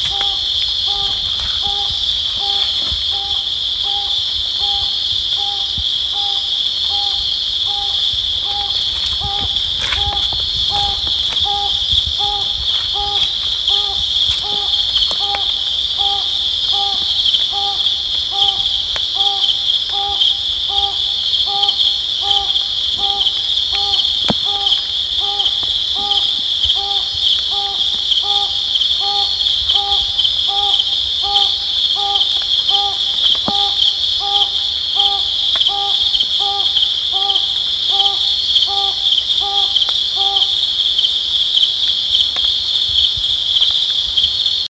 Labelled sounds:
Makira Owl (Athene roseoaxillaris)
- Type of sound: song